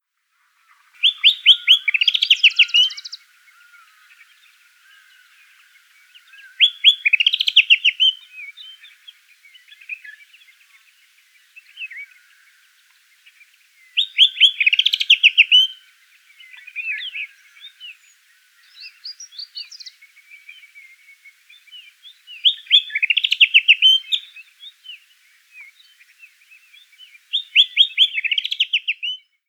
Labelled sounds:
Chestnut-vented Warbler (Curruca subcoerulea)
- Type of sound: call
- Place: City of Matlosana, Southern DC, North West, South Africa
- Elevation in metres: 1400
- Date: 2019-10-27 07:30
- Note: Calling from thorn tree